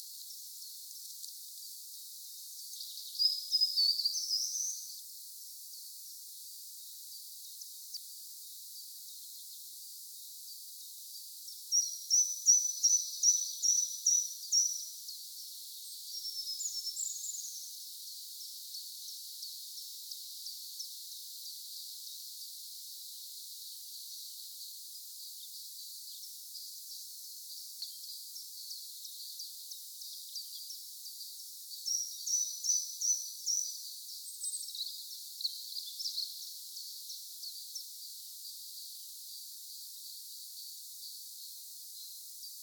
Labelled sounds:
Short-toed Treecreeper (Certhia brachydactyla)
- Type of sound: call, song
- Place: Gmina Smołdzino (near Gardna Mała), słupski, pomorskie, Poland
- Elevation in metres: 0
- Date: 2019-06-05 19:00